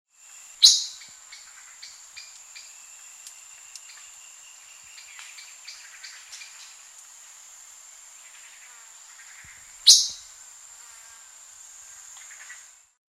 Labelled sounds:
Amazonian Grosbeak (Cyanoloxia rothschildii)
- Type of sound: call
- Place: Lower Rio Caura area, Bolivar 50 -, Venezuela
- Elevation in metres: 100
- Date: 1993-10-30